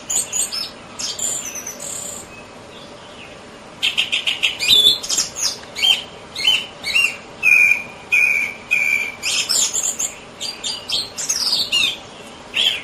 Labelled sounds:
Song Thrush (Turdus philomelos)
- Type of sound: song